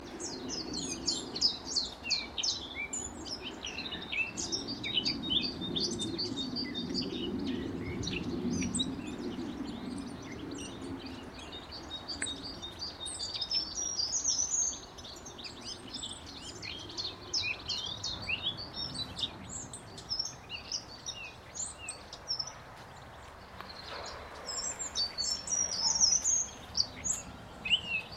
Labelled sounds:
Eurasian Blackcap (Sylvia atricapilla)
- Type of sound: song
- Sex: male
- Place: Ligugé, Vienne, Nouvelle-Aquitaine, France
- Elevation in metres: 130
- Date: 2017-03-27 14:00
- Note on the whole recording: Two birds are singing with a quite similar two-notes leitmotiv (3 recordings are following). On XC386081 and XC386082, Number one is in the foreground (hesitating song) and on XC386085 and 386086, Number two is in the foreground